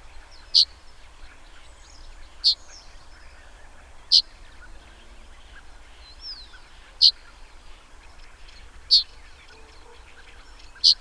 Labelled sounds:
Yellowhammer (Emberiza citrinella)
- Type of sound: call